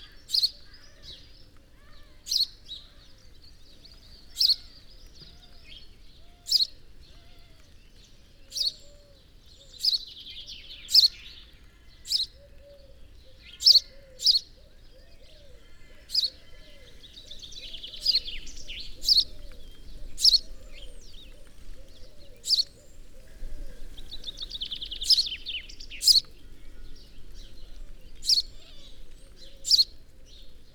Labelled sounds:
Eurasian Tree Sparrow (Passer montanus)
- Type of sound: call